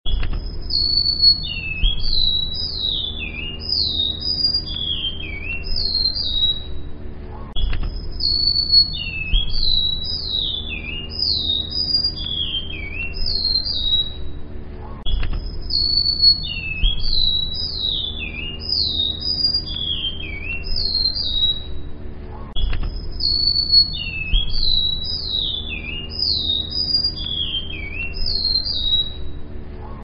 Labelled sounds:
Golden-bellied Gerygone (Gerygone sulphurea)
- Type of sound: call
- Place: City of Mati (near Mati), Davao Oriental, Davao Region, Philippines
- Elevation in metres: 10
- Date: 2019-11-23 05:30